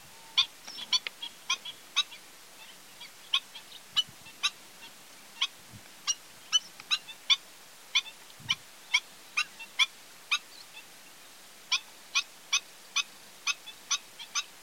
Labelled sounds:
Black-winged Stilt (Himantopus himantopus)
- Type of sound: call
- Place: Grahamstown, Western District, Eastern Cape, South Africa
- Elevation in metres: 600
- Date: 2016-01-09 11:00